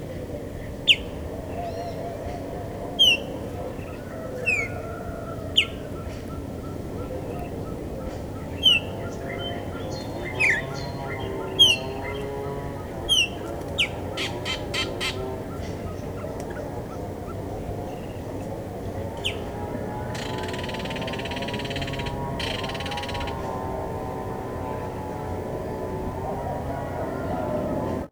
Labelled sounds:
Hooded Oriole (Icterus cucullatus)
- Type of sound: call